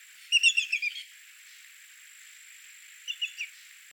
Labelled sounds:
Greater Yellowlegs (Tringa melanoleuca)
- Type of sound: alarm call, flight call
- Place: José de la Quintana, Santa María, Córdoba, Argentina
- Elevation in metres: 550
- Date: 2023-07-28 17:30
- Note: 3 birds perched on a rock, in the middle of the river, fly away as I pass